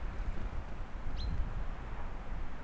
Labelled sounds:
Common Chaffinch (Fringilla coelebs)
- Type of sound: call
- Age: adult
- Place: Isle of Rum, Scotland, United Kingdom
- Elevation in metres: 10
- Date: 2021-01-31 10:37
- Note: At Bird feeders